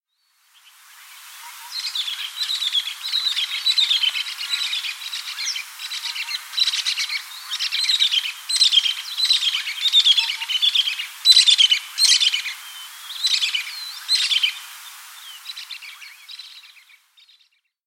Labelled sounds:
Brown-hooded Kingfisher (Halcyon albiventris)
- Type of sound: call
- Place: Southwell, near Grahamstown, Western District, Eastern Cape, South Africa
- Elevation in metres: 220
- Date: 2016-10-28 07:16